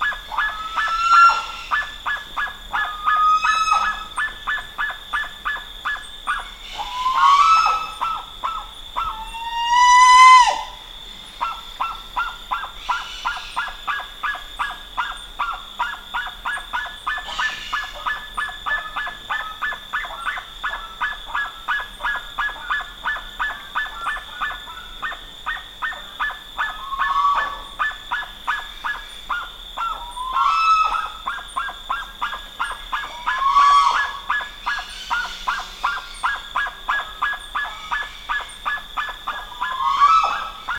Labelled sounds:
Cauca Guan (Penelope perspicax)